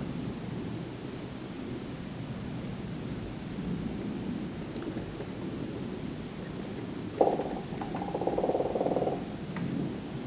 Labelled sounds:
Black Woodpecker (Dryocopus martius)